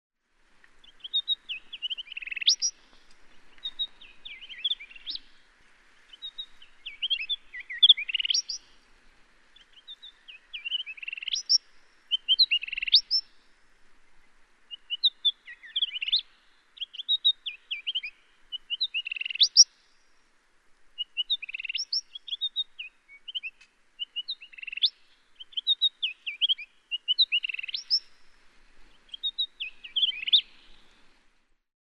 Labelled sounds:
Rufous Fieldwren (Calamanthus campestris)
- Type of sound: song
- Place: Flinders Ranges, South Australia, Australia
- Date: 2023-10-23 09:00